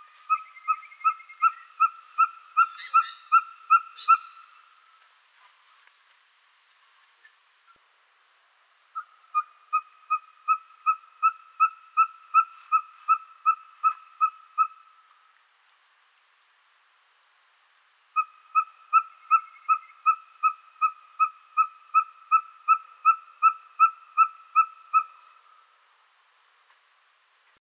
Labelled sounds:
Ferruginous Pygmy Owl (Glaucidium brasilianum)
- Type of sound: song